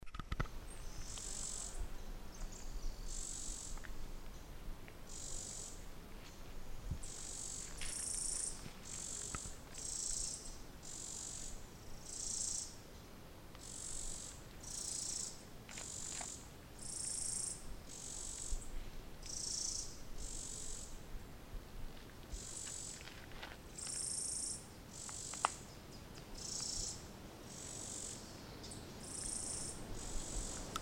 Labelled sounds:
Crescent-chested Warbler (Oreothlypis superciliosa)
- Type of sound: song
- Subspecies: parva
- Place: Parque Nacional La Tigra (Jutiapa Centro de Visitantes), Francisco Morazan, Honduras
- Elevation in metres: 2000
- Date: 2015-04-12 12:00
- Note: Interior of dense cloud forest